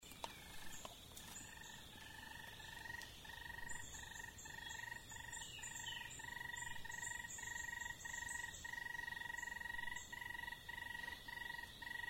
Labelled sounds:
Tatama Tapaculo (Scytalopus alvarezlopezi)
- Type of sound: song
- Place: DMI Agualinda, Apia, Risaralda, Colombia
- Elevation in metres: 2100
- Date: 2011-06-20 10:00